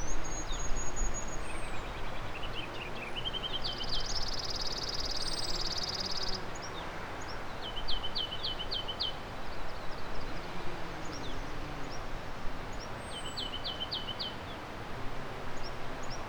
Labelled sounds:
Chipping Sparrow (Spizella passerina)
- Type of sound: song